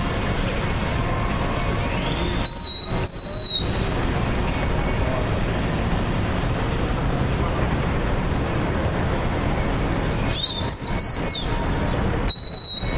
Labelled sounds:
Great-tailed Grackle (Quiscalus mexicanus)
- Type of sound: call